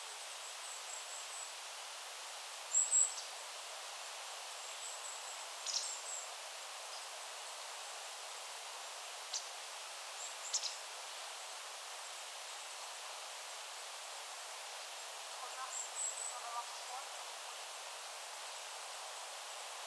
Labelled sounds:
Goldcrest (Regulus regulus)